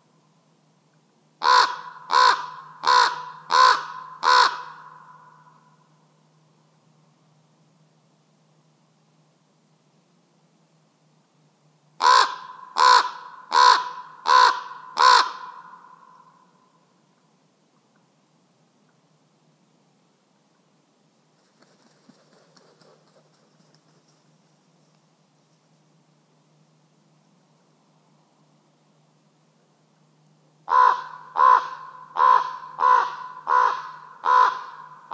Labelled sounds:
Northern Raven (Corvus corax)
- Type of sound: call